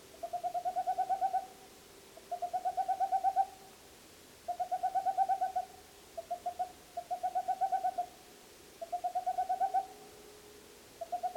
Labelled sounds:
Boreal Owl (Aegolius funereus)
- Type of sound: song